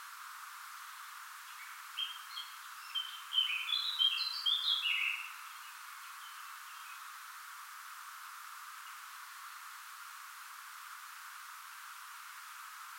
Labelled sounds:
Eurasian Blackcap (Sylvia atricapilla)
- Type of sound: song